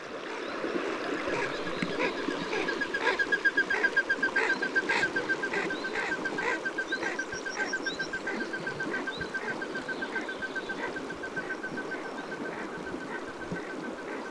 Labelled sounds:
Common Goldeneye (Bucephala clangula)
- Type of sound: call
- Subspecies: clangula
- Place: Ider Gol, Mongolia
- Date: 2013-05-25
- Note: AD, M, AD, F